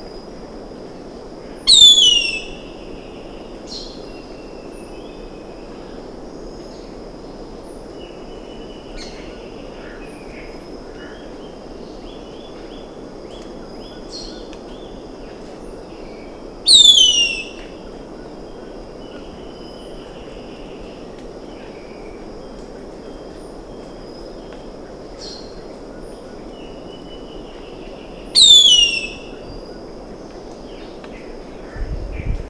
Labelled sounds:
White-browed Hawk (Leucopternis kuhli)
- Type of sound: song